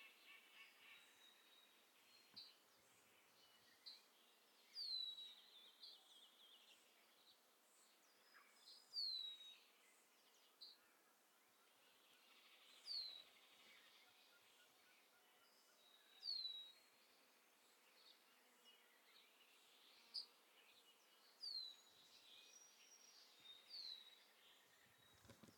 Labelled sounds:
Canyon Wren (Catherpes mexicanus)